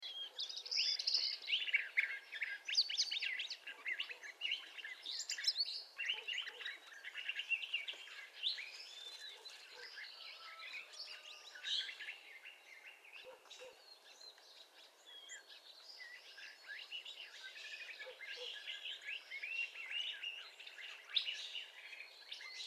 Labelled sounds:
Curve-billed Thrasher (Toxostoma curvirostre)
- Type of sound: song
- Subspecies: celsum
- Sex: male
- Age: adult
- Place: Portal, Arizona, United States
- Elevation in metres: 1400
- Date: 2020-12-11 08:23
- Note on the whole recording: at least three birds singing; outside of the daily brief dawn singing, this is the first enthusiastic singing, occurring well after sunrise but before the sun has reached this area, and on the first day after the first nice rain in a long time; cold; after 1:13, bird no 4, 2 m up inside a mesquite, with some somewhat Cardinal-like notes; after 1:56, a return to bird no 3, now 8 m up on a utility wire; intervals shortened at 0:50, 1:13, and 1:56; I'm sure not really possible to keep track of which is which, so the idea is simply that a whole bunch of birds singing back and forth